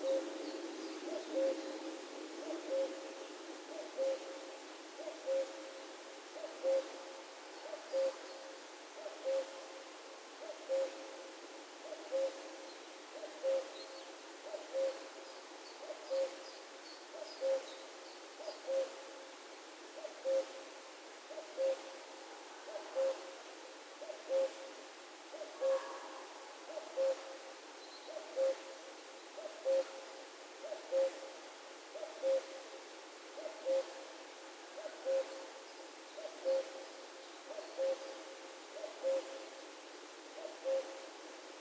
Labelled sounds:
Common Cuckoo (Cuculus canorus)
- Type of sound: song